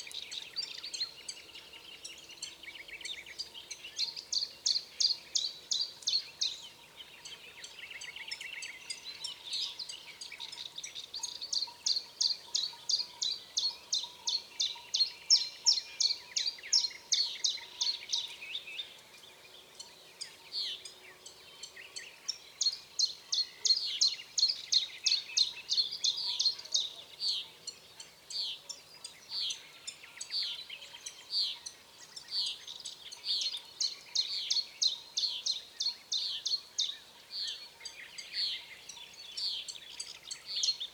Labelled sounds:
Common Chiffchaff (Phylloscopus collybita)
- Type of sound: song